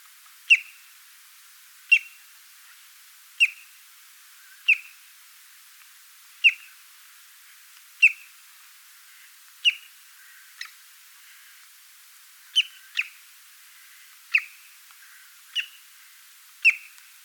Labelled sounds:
Campo Flicker (Colaptes campestris)
- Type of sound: call
- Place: Los Gigantes, Cruz del Eje, Córdoba, Argentina
- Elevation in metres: 1700
- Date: 2023-07-26 10:00